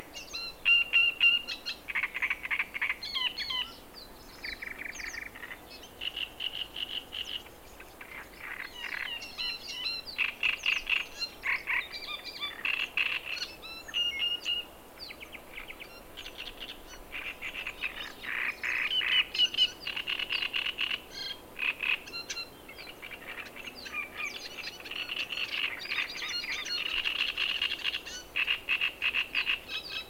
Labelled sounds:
Great Reed Warbler (Acrocephalus arundinaceus)
- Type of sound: song
- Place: Dubrava, Brescki rajon, Brest Region, Belarus
- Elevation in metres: 160
- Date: 2023-05-31 08:15